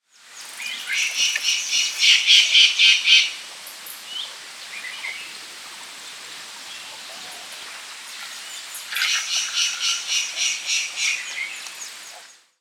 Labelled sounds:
Ratchet-tailed Treepie (Temnurus temnurus)
- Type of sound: call
- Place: Kaeng Krachan National Park, Panoenthung Campsite, Km 30-32, Phetchaburi, Thailand
- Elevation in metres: 950
- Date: 2016-04-22 07:30